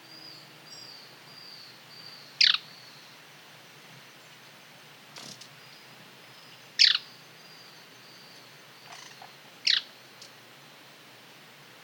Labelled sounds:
White-bearded Manakin (Manacus manacus)
- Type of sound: call